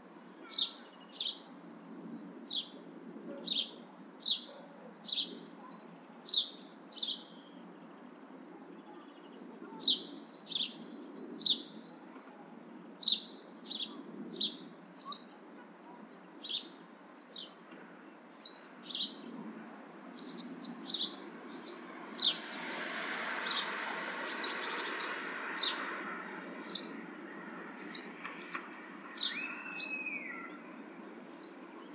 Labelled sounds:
House Sparrow (Passer domesticus)
- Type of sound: call